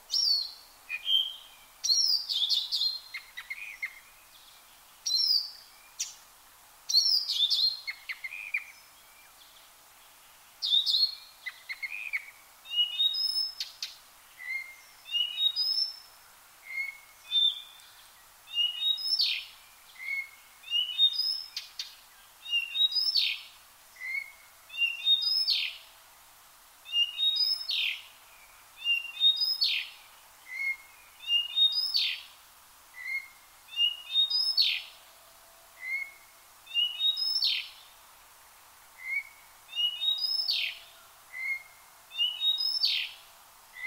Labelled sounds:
Blyth's Reed Warbler (Acrocephalus dumetorum)